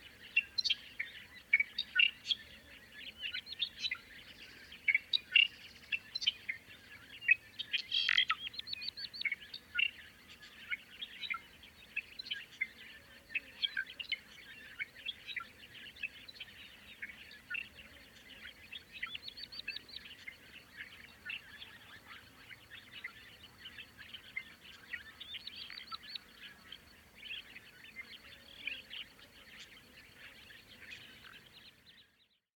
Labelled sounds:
Brown Songlark (Cincloramphus cruralis)
- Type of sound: song